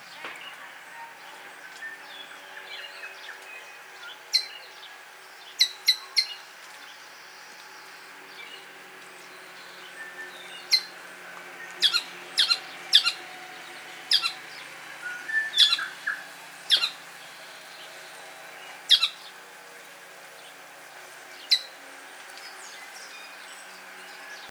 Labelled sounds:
North Island Saddleback (Philesturnus rufusater)
- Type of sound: call